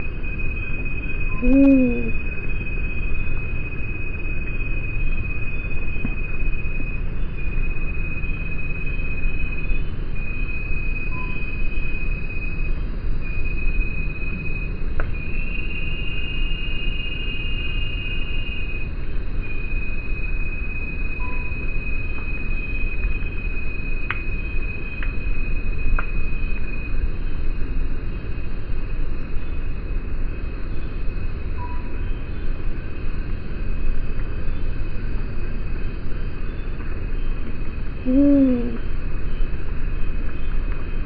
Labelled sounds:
Brown Wood Owl (Strix leptogrammica)
- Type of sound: song
- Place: Sumatra, Kabupaten Nagan Raya, Aceh, Indonesia
- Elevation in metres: 1100
- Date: 2019-07-14 20:00